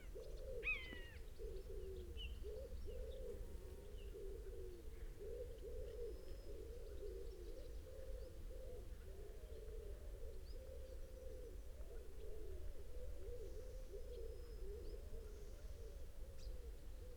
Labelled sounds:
Common Buzzard (Buteo buteo)
- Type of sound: call
- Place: Ryedale District (near West Lutton), North Yorkshire, England, United Kingdom
- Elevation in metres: 100
- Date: 2018-07-24 06:48